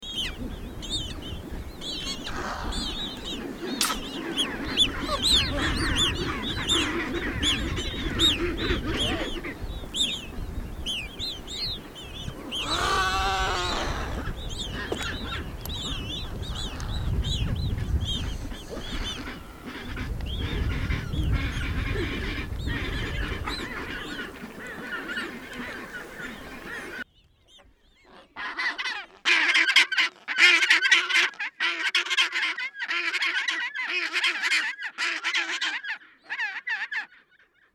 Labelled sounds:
Chinstrap Penguin (Pygoscelis antarcticus)
- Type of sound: begging call, song
- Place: Half Moon Island, South Shetland Islands, Antarctica
- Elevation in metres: 0
- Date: 2018-01-07 09:30
- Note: breeding colony. begging juvenils and vocalization of adults